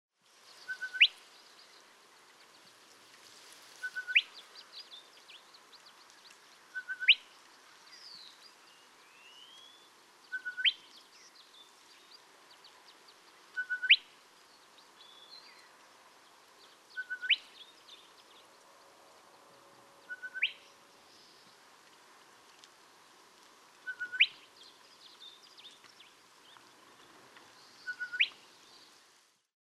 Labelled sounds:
Bokmakierie (Telophorus zeylonus)
- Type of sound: song
- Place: Den Berg, Clanwilliam, Western Cape, South Africa
- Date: 2017-09-23 09:30